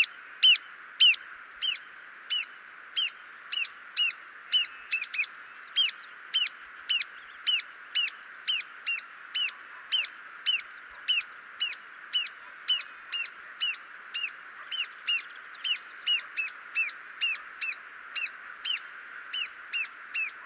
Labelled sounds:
Creamy-crested Spinetail (Cranioleuca albicapilla)
- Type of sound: song